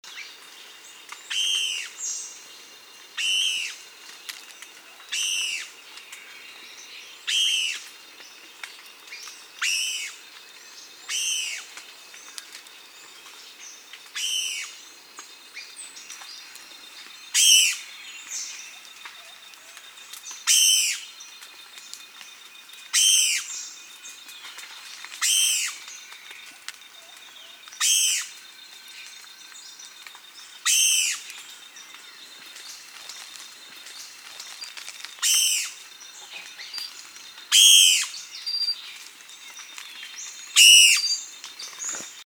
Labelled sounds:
Tufted Antshrike (Mackenziaena severa)
- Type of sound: call
- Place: Boa Nova wet forest, Bahia, Brazil
- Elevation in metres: 800
- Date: 2001-11-08 14:13
- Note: humid forest - probably male, seen after playback